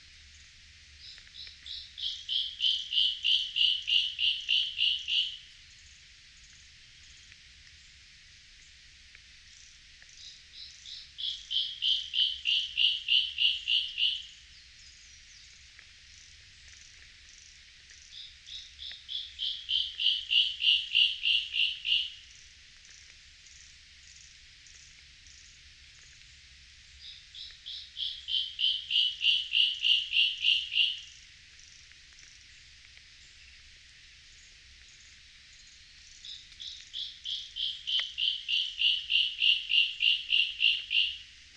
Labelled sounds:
Black-billed Scythebill (Campylorhamphus falcularius)
- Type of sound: song
- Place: Campina Grande do Sul, Parana, Brazil
- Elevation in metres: 900
- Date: 2013-10-02 07:00